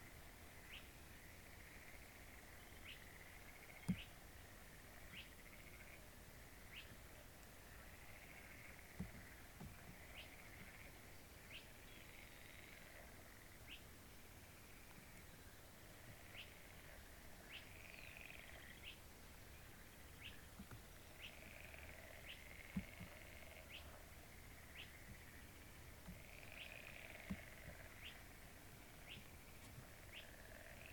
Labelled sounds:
Spotted Crake (Porzana porzana)
- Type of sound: song